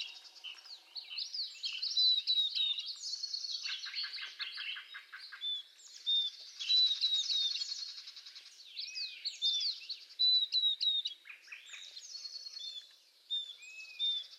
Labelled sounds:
Northern Beardless Tyrannulet (Camptostoma imberbe)
- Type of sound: dawn song